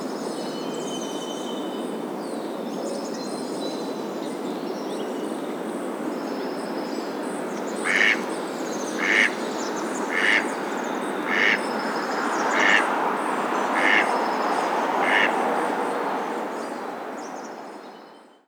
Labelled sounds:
Mallard (Anas platyrhynchos)
- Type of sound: call